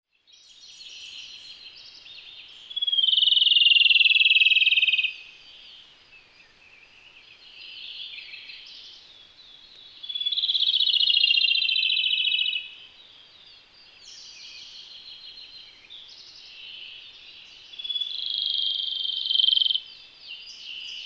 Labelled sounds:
Rufous-tailed Robin (Larvivora sibilans)
- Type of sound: song
- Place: Bolshoy Mamai, Buryatiya Republits, Russian Federation
- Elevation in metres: 480
- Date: 2017-06-21 06:00
- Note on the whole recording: Songs from an unseen bird singing at mid-height in dense mixed taiga